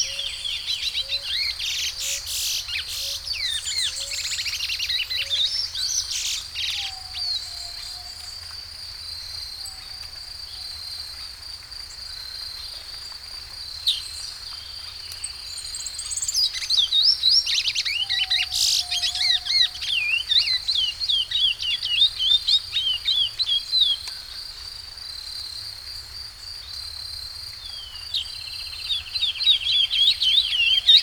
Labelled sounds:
Chestnut-bellied Seed Finch (Sporophila angolensis)